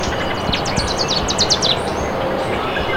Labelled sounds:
Ovenbird (Seiurus aurocapilla)
- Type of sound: song
- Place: Ohio, Crane Creek SP, United States
- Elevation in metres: 175
- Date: 2007-04-26
- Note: Cut from longer recording; bird was observed giving this very odd song while it foraged on the ground